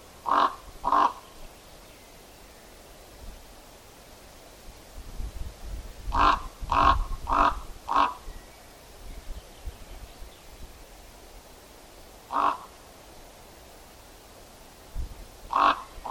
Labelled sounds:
Northern Raven (Corvus corax)
- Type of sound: call